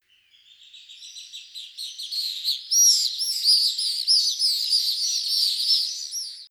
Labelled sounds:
Pallid Swift (Apus pallidus)
- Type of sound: call, duet, flight call
- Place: Sevilla, Spain
- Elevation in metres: 10
- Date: 2016-05-05 20:00
- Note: The first calls belong to a flying bird that coming to the colony